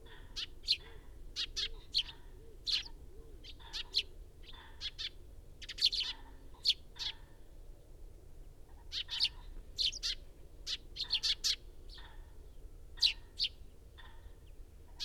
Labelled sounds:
Eurasian Tree Sparrow (Passer montanus)
- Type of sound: call